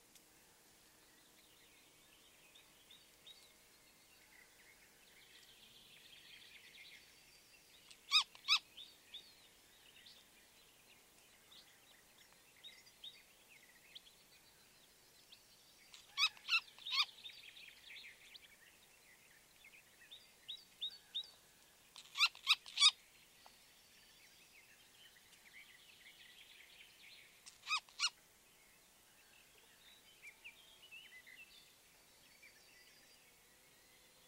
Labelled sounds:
Red-backed Shrike (Lanius collurio)